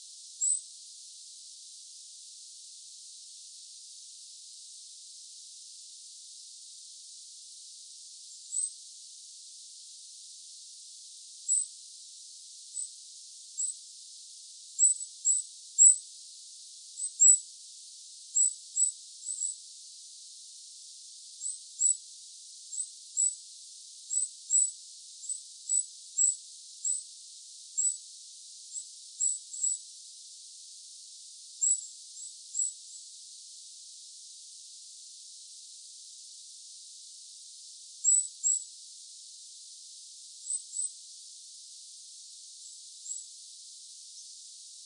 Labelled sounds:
Goldcrest (Regulus regulus)
- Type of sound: call